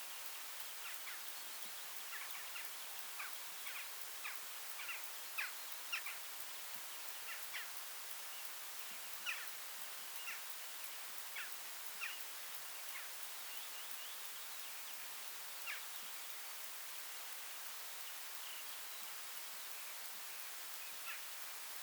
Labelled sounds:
Western Jackdaw (Coloeus monedula)
- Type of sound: flight call, nocturnal flight call
- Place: Davron, Yvelines, Île-de-France, France
- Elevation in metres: 110
- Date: 2020-04-09 03:00